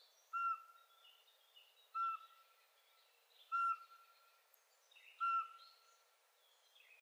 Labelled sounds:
Eurasian Pygmy Owl (Glaucidium passerinum)
- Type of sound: song
- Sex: male
- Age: adult
- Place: Oder-Spree (near Storkow), Brandenburg, Germany
- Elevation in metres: 50
- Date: 2024-04-06 20:13